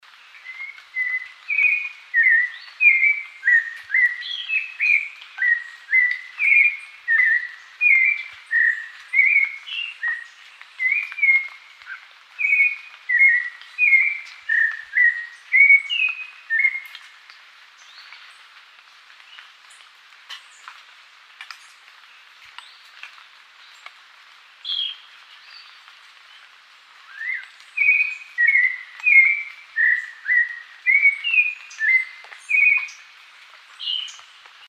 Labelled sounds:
Hauxwell's Thrush (Turdus hauxwelli)
- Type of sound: song
- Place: Aguas Verdes, Peru
- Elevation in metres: 1100
- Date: 2011-01-01